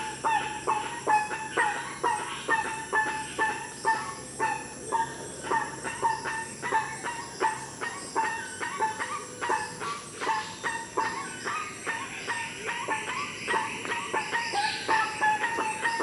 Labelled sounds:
Crested Guan (Penelope purpurascens)
- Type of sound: call